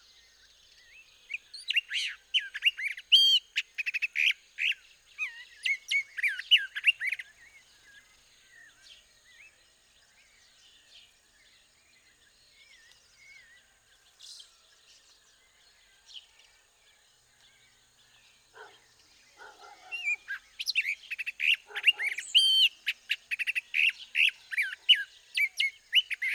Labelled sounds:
Curve-billed Thrasher (Toxostoma curvirostre)
- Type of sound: imitation, song
- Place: Oaxaca, San Augustin Etla, terreno de Golf, Mexico
- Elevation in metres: 1700
- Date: 2022-05-22 09:08